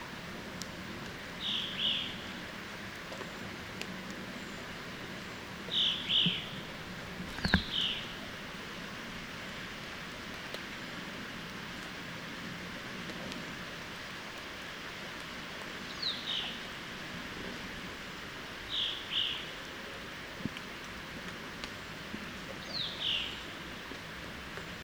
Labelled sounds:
Hooded Grosbeak (Hesperiphona abeillei)
- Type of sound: song